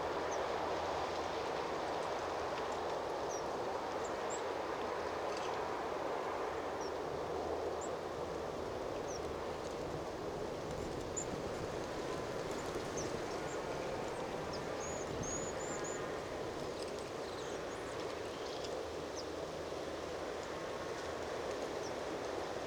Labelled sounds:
European Crested Tit (Lophophanes cristatus)